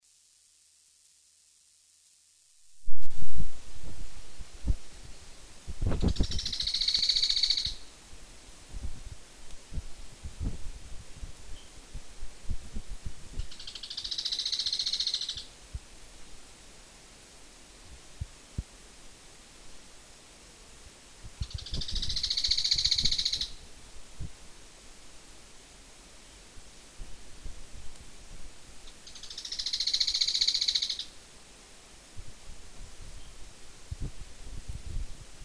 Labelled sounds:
Flammulated Treehunter (Thripadectes flammulatus)
- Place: Rio Blanco Reserve. Manizales. Caldas, Colombia
- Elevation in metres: 2650
- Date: 2010-04-07 8:15